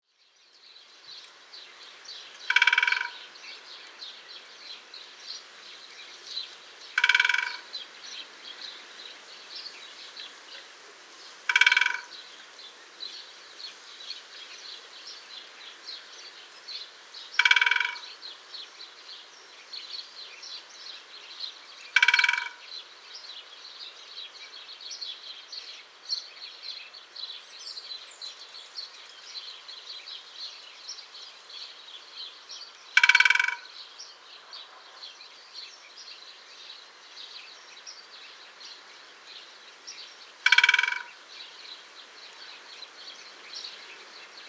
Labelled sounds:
Great Spotted Woodpecker (Dendrocopos major)
- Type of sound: drumming
- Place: Arrondissement Turnhout (near Geel), Antwerpen, Vlaams Gewest, Belgium
- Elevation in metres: 20
- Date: 2022-03-18 16:00